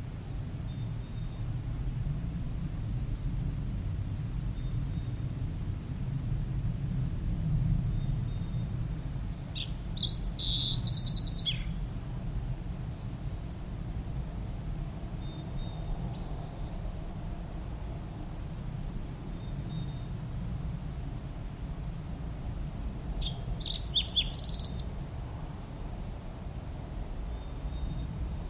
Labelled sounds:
Green-tailed Towhee (Pipilo chlorurus)
- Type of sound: song